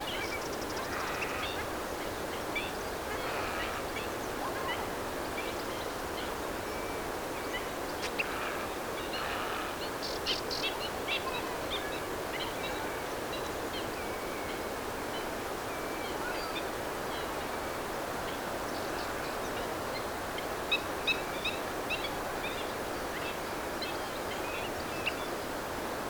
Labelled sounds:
Black-winged Stilt (Himantopus himantopus)
- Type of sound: call
- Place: Santa Maria (near Tavira), Tavira, Faro, Portugal
- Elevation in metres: 0
- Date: 2019-03-23 18:45